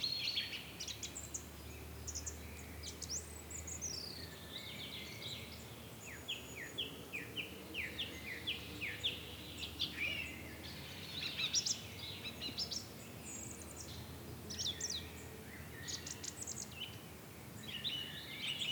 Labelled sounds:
Song Thrush (Turdus philomelos)
- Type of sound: song